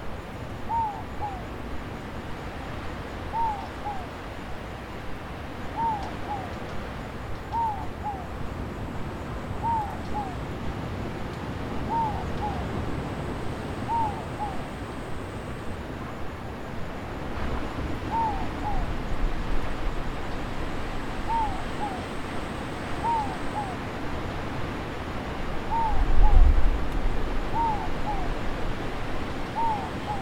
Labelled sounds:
Inca Dove (Columbina inca)
- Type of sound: song